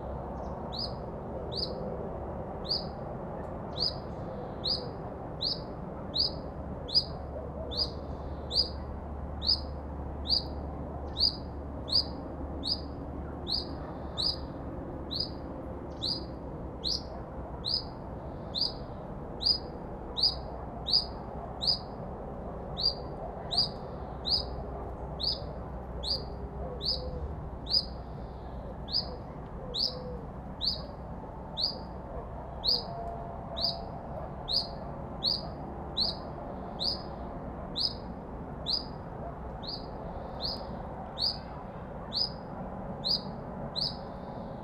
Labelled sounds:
Common Chiffchaff (Phylloscopus collybita)
- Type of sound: call
- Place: Mykolaiv, Mykolaivs'kyi district, L'vivs'ka oblast, Ukraine
- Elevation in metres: 280
- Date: 2023-07-11 21:30